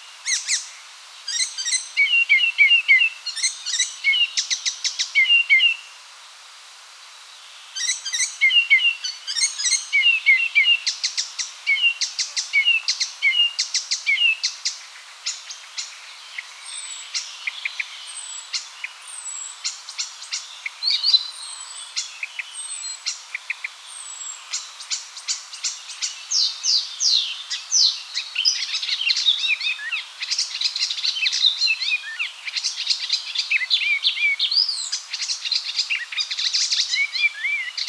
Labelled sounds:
Icterine Warbler (Hippolais icterina)